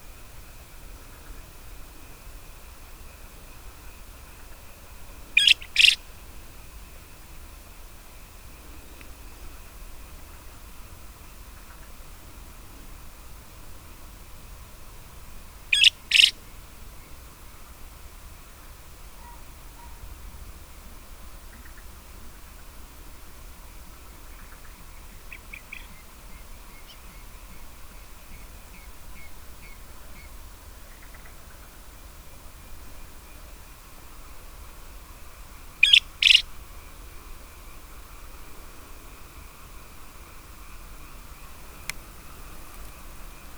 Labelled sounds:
Japanese Quail (Coturnix japonica)
- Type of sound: song